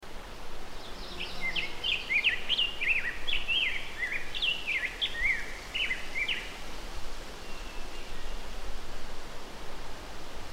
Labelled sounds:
Black-headed Grosbeak (Pheucticus melanocephalus)
- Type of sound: song
- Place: Stoner Mesa, San Juan NF, Dolores County, Colorado, United States
- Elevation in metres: 3100
- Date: 2016-06-28 09:30
- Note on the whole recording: Natural song from bird in spruce-fir woods near trailhead. Most likely the same individual as in XC369854 - same locale and within a few days, but very different songtype. Signal improves as recording progresses